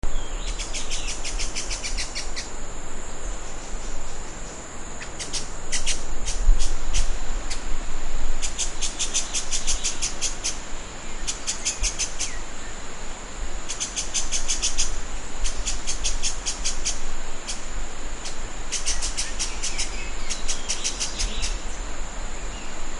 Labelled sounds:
Red-crowned Ant Tanager (Habia rubica)
- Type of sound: call
- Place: km 20 Motozintla road, Chiapas, Mexico
- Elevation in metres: 500
- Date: 2007-06-13 14:30
- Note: one male and 2 females, one female calling